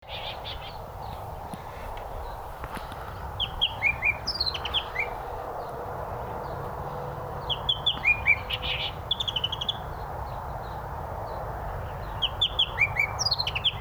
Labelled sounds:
Chestnut-vented Warbler (Curruca subcoerulea)
- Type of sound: song
- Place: Parking area, FS Botanical Gardens, Free State, South Africa
- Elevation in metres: 1400
- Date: 2018-09-04 11:00